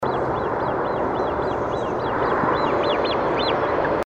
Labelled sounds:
Great Crested Grebe (Podiceps cristatus)
- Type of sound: begging call
- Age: juvenile
- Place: Thorpe Park, o/s Thorpe Park (near Chertsey), Surrey, England, United Kingdom
- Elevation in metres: 20
- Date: 2015-09-13 07:30